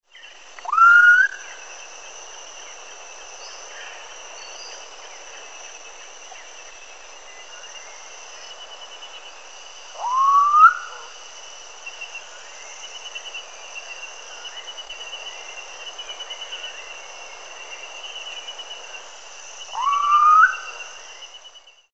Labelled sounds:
Short-tailed Nighthawk (Lurocalis semitorquatus)
- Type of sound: song
- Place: Dos de Mayo, Misiones, Argentina
- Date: 1990-10-13